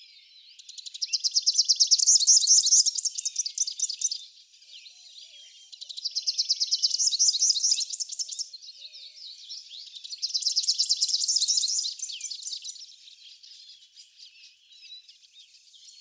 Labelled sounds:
Rufous-capped Warbler (Basileuterus rufifrons)
- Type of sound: song
- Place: Santa Cecilia Jalieza, Santo Tomás Jalieza, Oaxaca, Mexico
- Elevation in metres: 1700
- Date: 2021-06-19 09:30